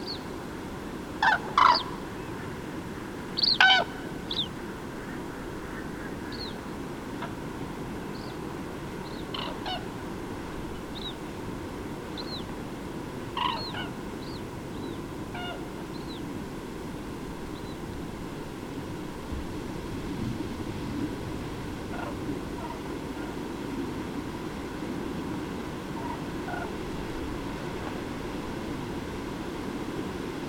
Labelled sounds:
Common Crane (Grus grus)